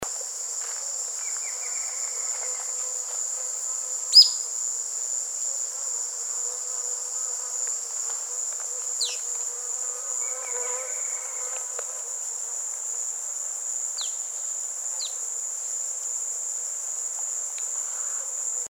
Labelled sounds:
Grey Elaenia (Myiopagis caniceps)
- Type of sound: call
- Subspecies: caniceps
- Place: Poço Preto trail, Iguaçu NP, Parana state, Brazil
- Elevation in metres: 200
- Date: 2011-02-17 13:35
- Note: Response to playback from the second pair in forest edge by flooded area. The male bird had pale irides, the female had brownish irides and a green back. Approaching very closely dropping from 18m to 3m up. Photo: